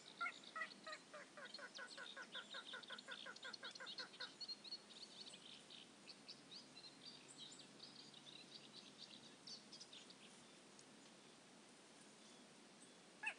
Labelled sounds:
Little Crake (Zapornia parva)
- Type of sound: song